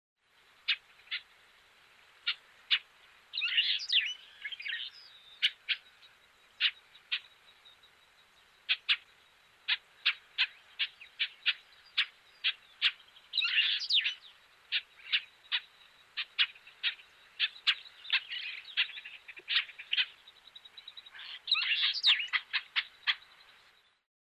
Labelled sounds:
Saffron-cowled Blackbird (Xanthopsar flavus)
- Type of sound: Song
- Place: Estancia Las Cruces, Perdices, Entre Rios, Argentina
- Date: 2001-12-02